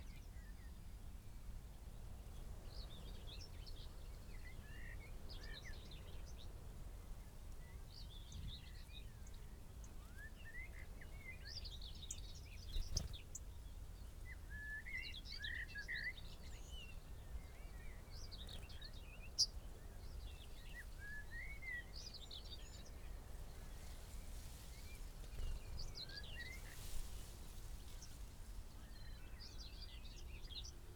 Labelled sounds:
Common Whitethroat (Curruca communis)
- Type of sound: song